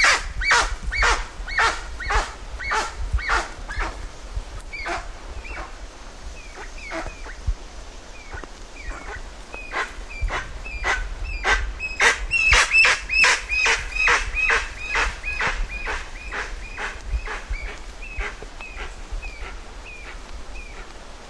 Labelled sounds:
Red-faced Guan (Penelope dabbenei)
- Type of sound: alarm call